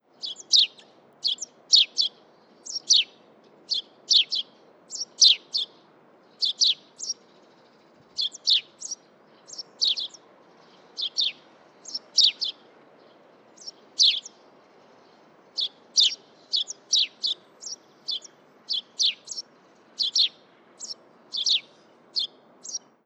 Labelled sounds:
Eurasian Tree Sparrow (Passer montanus)
- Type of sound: call
- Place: Umeå stad, Västerbottens län, Sweden
- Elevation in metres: 10
- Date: 2021-04-08 08:00